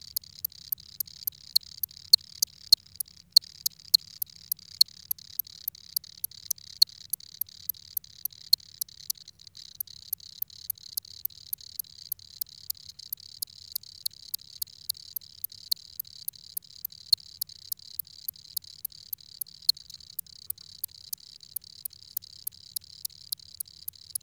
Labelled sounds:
Field Cricket (Gryllus campestris)
- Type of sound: courtship song